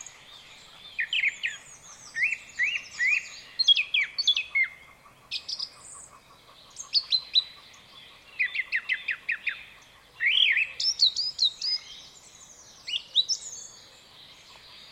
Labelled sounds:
Song Thrush (Turdus philomelos)
- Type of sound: song